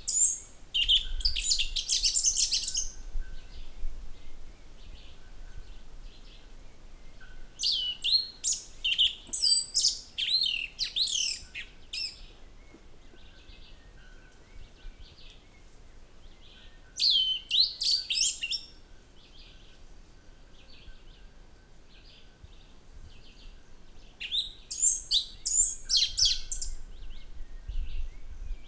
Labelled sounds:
Yellow-legged Thrush (Turdus flavipes)
- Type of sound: song